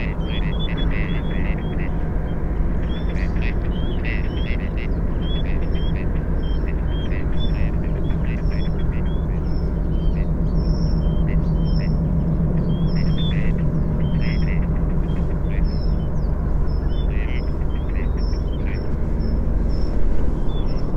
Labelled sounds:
Gadwall (Mareca strepera)
- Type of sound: call, song
- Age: adult
- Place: Munkahusviken, Karlshamn, Blekinge län, Sweden
- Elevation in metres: 0
- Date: 2020-09-18 09:30